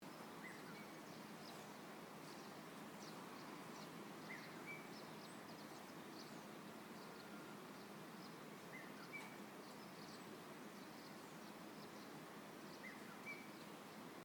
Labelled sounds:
Black-streaked Scimitar Babbler (Erythrogenys gravivox)
- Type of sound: song
- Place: Garze, Sichuan, China
- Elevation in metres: 2000
- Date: 2014-06-10 04:00